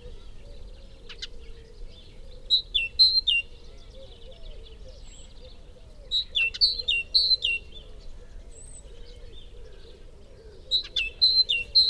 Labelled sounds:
Great Tit (Parus major)
- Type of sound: call